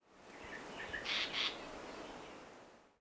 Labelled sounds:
Mascarene Paradise Flycatcher (Terpsiphone bourbonnensis)
- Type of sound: call
- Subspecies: desolata
- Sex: male
- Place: Black River Gorges National Park, Savanne District, Mauritius
- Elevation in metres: 700
- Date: 2017-10-04 11:30
- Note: Same bird as XC469087